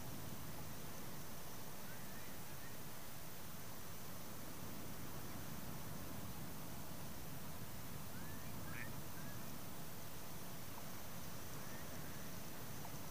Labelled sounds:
Eurasian Curlew (Numenius arquata)
- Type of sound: nocturnal flight call